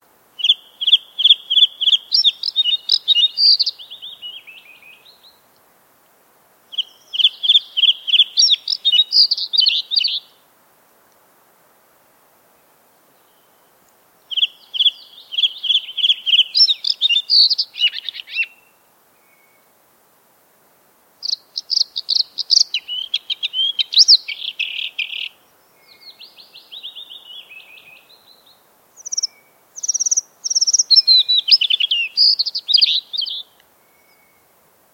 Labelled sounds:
Bluethroat (Luscinia svecica)
- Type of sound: song
- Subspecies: svecica
- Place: Piesjänkä, Utsjoki, Lapland, Finland
- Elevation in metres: 340
- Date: 2012-06-04 07:00